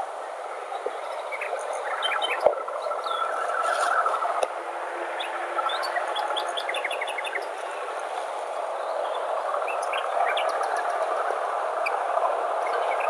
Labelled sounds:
Common Nightingale (Luscinia megarhynchos)
- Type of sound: song